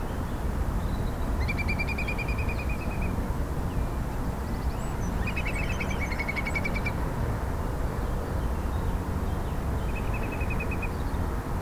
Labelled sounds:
Eurasian Whimbrel (Numenius phaeopus)
- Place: Pontevedra (near Campelo), Pontevedra, Galicia, Spain
- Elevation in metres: 0
- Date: 2023-05-10 08:40